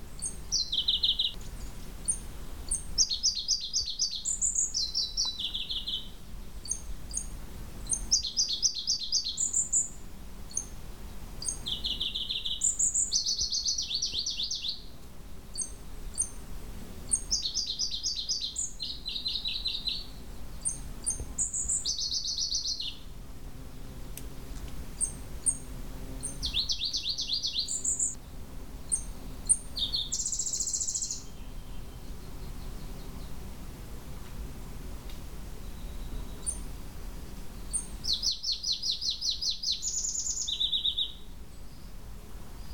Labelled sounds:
Pallas's Leaf Warbler (Phylloscopus proregulus)
- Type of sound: song